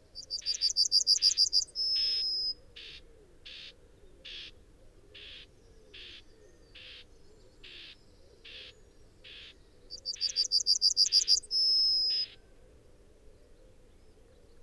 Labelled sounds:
Yellowhammer (Emberiza citrinella)
- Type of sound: song